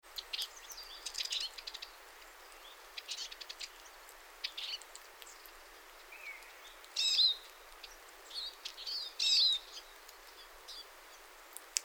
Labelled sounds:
Eurasian Siskin (Spinus spinus)
- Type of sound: call
- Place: Gmina Lipowiec Kościelny (near Lewiczyn), mławski, mazowieckie, Poland
- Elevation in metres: 140
- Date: 2017-03-01 13:30
- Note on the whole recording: Feeding birds